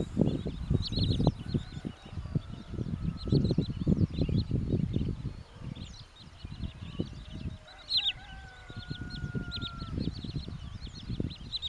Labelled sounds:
Wood Sandpiper (Tringa glareola)
- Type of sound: song